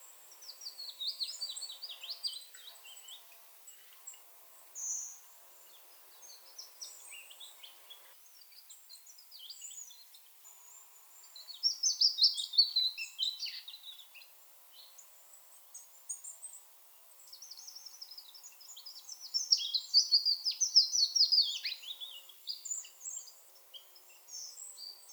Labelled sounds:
Willow Warbler (Phylloscopus trochilus)
- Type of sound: song